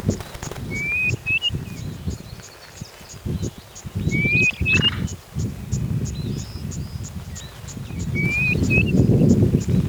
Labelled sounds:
Rufous-naped Lark (Mirafra africana)
- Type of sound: song
- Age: adult
- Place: Hells Gate National Park (near Sulmac Village), Naivasha, Nakuru County, Kenya
- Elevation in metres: 1900
- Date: 2023-06-13 08:00